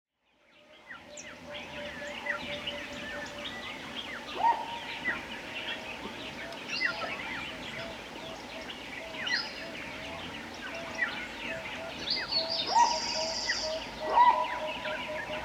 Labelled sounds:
Schalow's Turaco (Tauraco schalowi)
- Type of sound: call
- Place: Kafue National Park, Zambia
- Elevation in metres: 1100
- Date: 2023-08-23 07:00